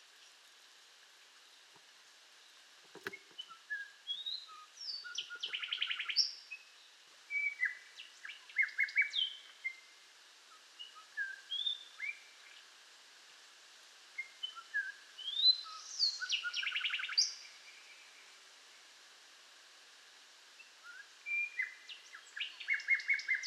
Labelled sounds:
Sinaloa Wren (Thryophilus sinaloa)
- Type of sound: song